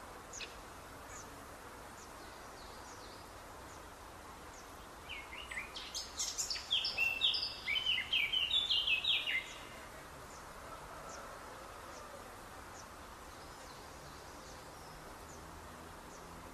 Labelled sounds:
Eurasian Blackcap (Sylvia atricapilla)
- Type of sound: song